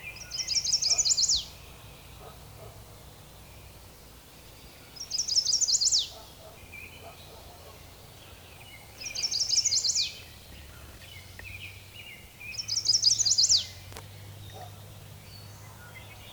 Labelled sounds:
Chestnut-sided Warbler (Setophaga pensylvanica)
- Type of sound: song